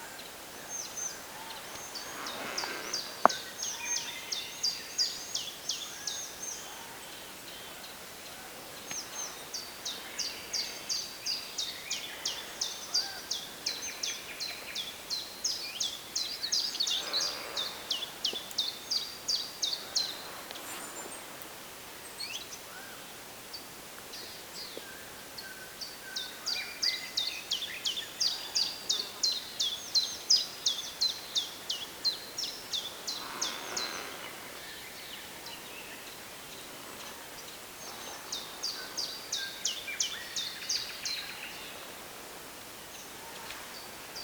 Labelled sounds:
Common Chiffchaff (Phylloscopus collybita)
- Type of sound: song